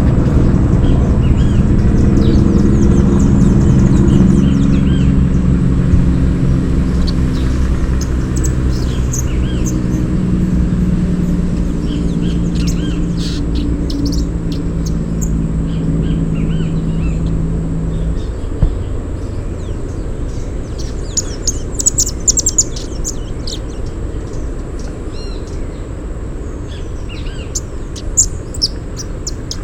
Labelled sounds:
Scaly-breasted Hummingbird (Phaeochroa cuvierii)
- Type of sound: song